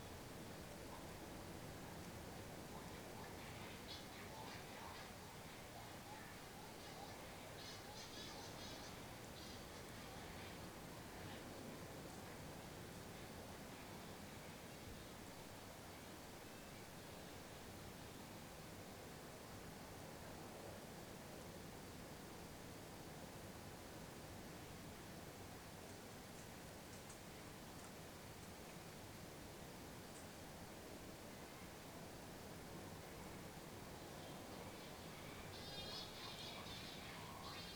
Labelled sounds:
Cory's Shearwater (Calonectris borealis)
- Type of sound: song